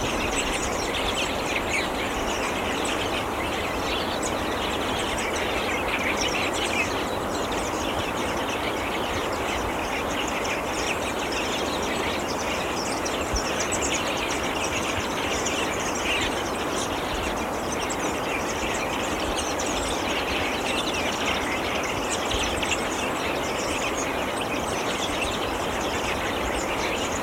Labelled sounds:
Black-and-white Seedeater (Sporophila luctuosa)
- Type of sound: song